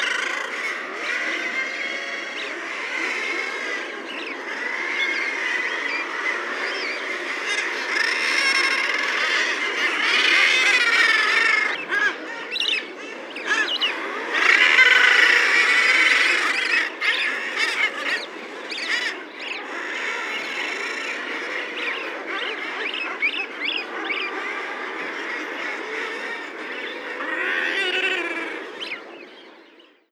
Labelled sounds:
Common Murre (Uria aalge)
- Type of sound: call